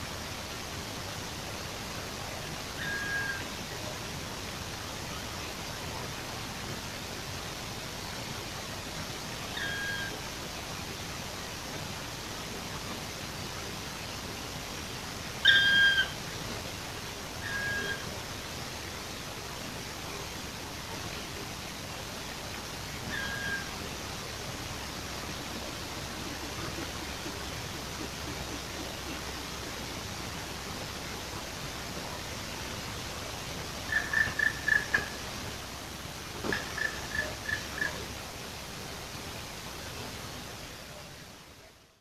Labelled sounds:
Black Woodpecker (Dryocopus martius)
- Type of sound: call